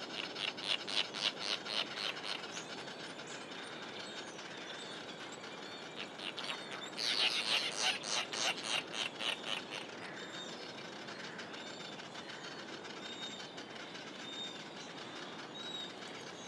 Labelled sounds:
White Tern (Gygis alba)
- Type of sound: call